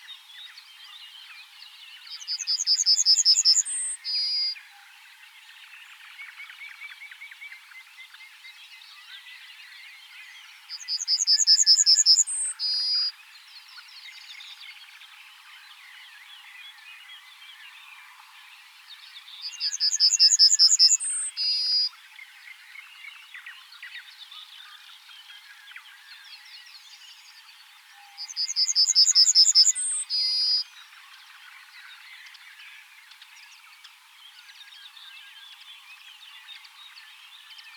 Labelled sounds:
Yellowhammer (Emberiza citrinella)
- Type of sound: song